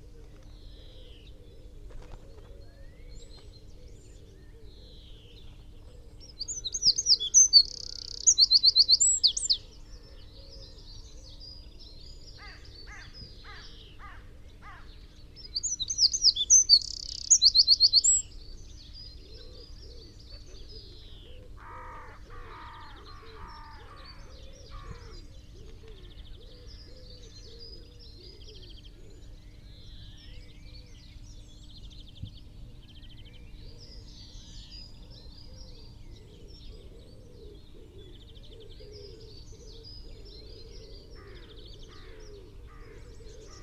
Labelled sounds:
Eurasian Wren (Troglodytes troglodytes)
- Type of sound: song